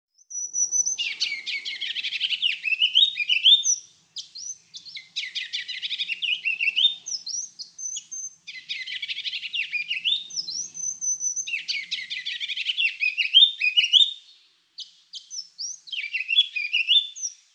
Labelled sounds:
Ruby-crowned Kinglet (Corthylio calendula)
- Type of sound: song
- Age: adult
- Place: Toronto, Toronto Division, Ontario, Canada
- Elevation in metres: 120
- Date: 2018-05-07 07:00
- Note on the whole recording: Neumann KMR82i. In backyard tree